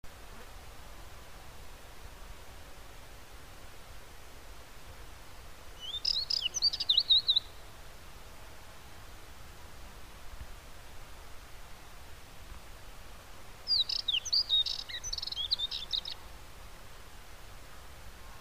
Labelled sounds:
Spectacled Warbler (Curruca conspicillata)
- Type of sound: song
- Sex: male
- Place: mirador de juan león, santiago pontones, jaén, andalucía, Spain
- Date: 2017-05-20
- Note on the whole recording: El hábitat consiste en un bosque de pinos de alta montaña con matorral de cojín de monja, escarpaduras rocosas y un profundo precipicio